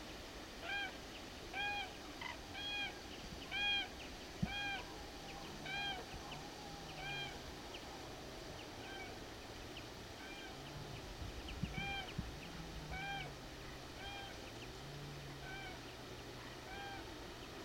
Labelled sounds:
Common Crane (Grus grus)
- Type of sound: flight call
- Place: Savignac-de-Miremont, Dordogne, Nouvelle-Aquitaine, France
- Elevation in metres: 130
- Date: 2023-11-22 17:45
- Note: Small migration group